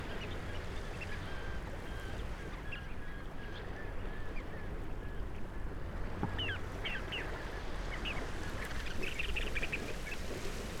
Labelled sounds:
Ruddy Turnstone (Arenaria interpres)
- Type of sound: call
- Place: Amble, Northumberland, England, United Kingdom
- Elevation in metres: 0
- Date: 2016-11-15 08:12
- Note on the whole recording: Turnstone calls ... not filtered ... parabolic ... background noise